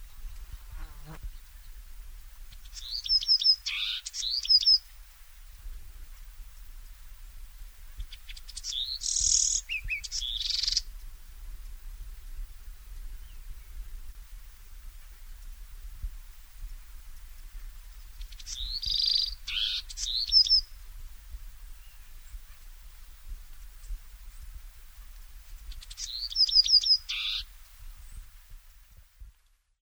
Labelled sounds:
Grass Wren (Cistothorus platensis)
- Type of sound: song